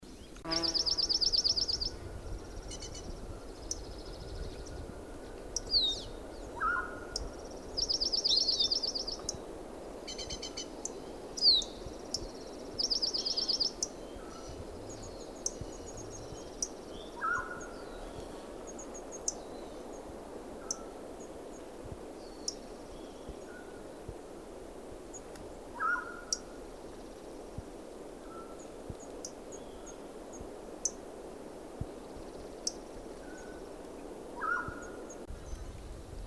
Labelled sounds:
Dark-eyed Junco (Junco hyemalis)
- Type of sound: call, song
- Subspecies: townsendi
- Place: La Corona Arriba, Sierra San Pedro Martir, Baja California, Mexico
- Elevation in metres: 2400
- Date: 2006-05-09
- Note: song then chip calls